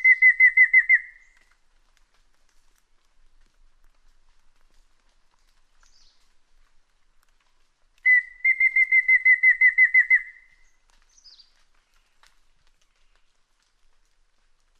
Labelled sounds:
Mayan Antthrush (Formicarius moniliger)
- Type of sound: song